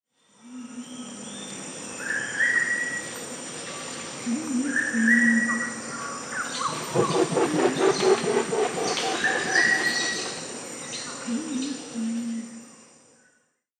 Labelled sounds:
Hooded Pitta (Pitta sordida)
- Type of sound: song
- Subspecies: novaeguineae
- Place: near Malagufuk, Klasow Valley, Sorong, Papua Barat, Indonesia
- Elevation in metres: 100
- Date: 2019-08-17 07:00